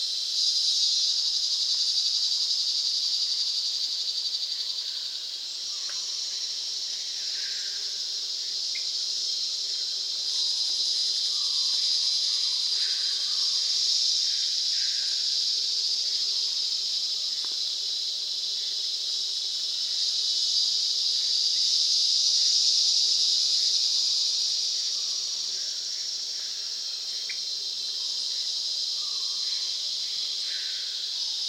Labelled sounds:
Snethlage's Tody-Tyrant (Hemitriccus minor)
- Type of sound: song